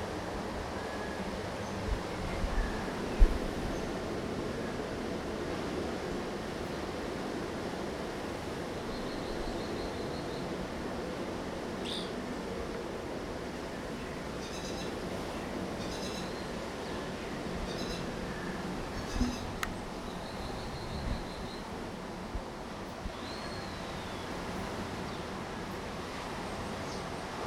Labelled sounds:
Spotless Starling (Sturnus unicolor)